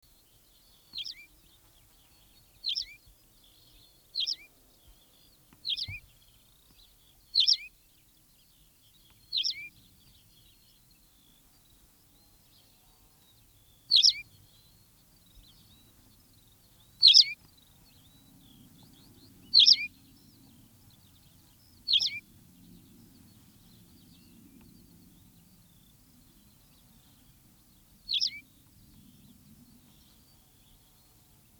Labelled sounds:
Tawny Pipit (Anthus campestris)
- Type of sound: song
- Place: Cévennes National Park (near Vebron), Lozère, Languedoc-Roussillon, France
- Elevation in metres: 1100
- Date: 1992-07-14 09:00